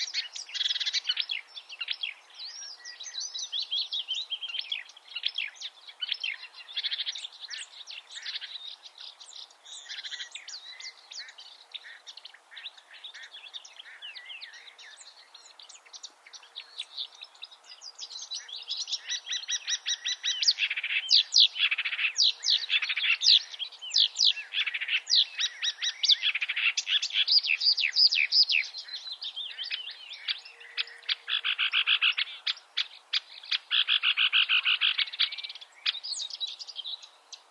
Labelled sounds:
Marsh Warbler (Acrocephalus palustris)
- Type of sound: song